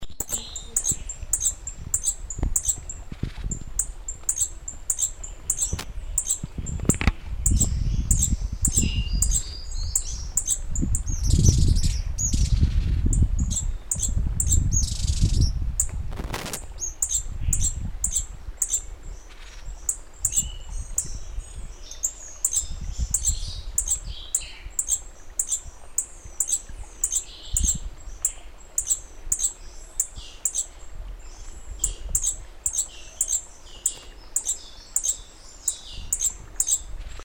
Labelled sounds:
Green-crowned Plovercrest (Stephanoxis lalandi)
- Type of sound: song
- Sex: male
- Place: Estrada das Agulhas Negras, Parque Nacional Itatiaia, Itamonte, Minas Gerais, Brazil
- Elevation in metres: 1900
- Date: 2013-01-20 09:30